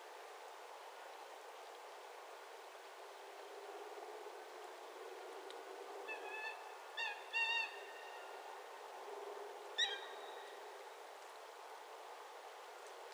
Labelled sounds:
Eurasian Coot (Fulica atra)